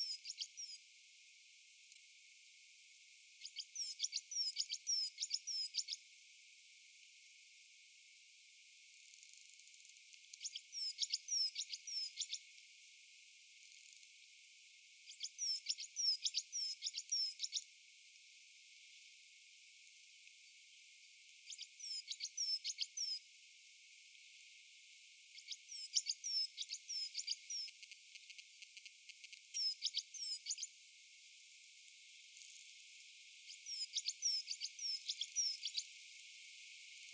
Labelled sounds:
Great Tit (Parus major)
- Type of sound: song